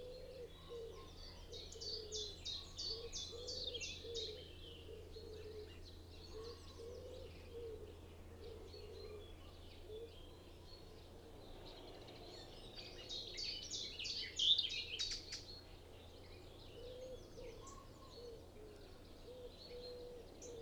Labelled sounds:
Common Chiffchaff (Phylloscopus collybita)
- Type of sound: song